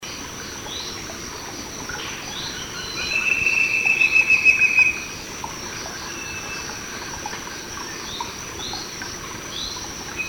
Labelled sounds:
Western Fire-eye (Pyriglena maura)
- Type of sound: song
- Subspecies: pacifica
- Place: Guayas: Río California, Ecuador
- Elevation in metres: 200
- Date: 1992-07-14